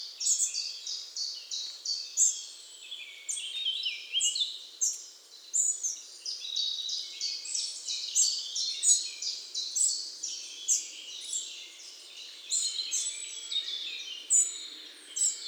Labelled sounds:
Spotted Flycatcher (Muscicapa striata)
- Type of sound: song
- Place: Ville-d'Avray, Hauts-de-Seine, Île-de-France, France
- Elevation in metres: 130
- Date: 2019-05-18 13:00